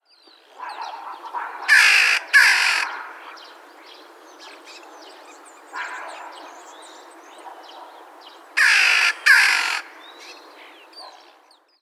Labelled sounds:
Western Jackdaw (Coloeus monedula)
- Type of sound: alarm call, call
- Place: Tychy, Tychy, śląskie, Poland
- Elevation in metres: 260
- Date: 2019-03-02 10:00
- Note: City park, high pass filter 300 Hz. ZOOM H1